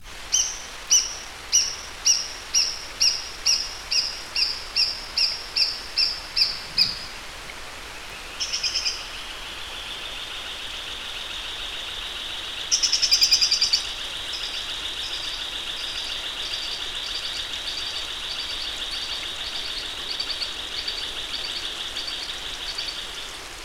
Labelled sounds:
Merida Tapaculo (Scytalopus meridanus)
- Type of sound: call
- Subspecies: fuscicauda
- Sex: female
- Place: Dinira National Park, Lara, Venezuela
- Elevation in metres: 2400
- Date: 2000-07-23 16:00
- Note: ID certainty 100%. (Archiv. tape 111 side B track 53 seq. A)